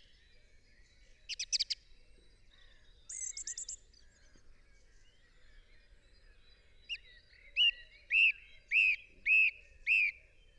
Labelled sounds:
Song Thrush (Turdus philomelos)
- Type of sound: song